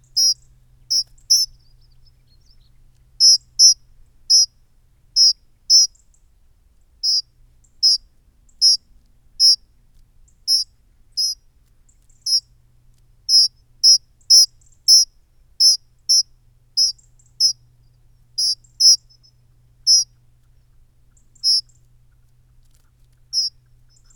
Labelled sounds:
Dunnock (Prunella modularis)
- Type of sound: call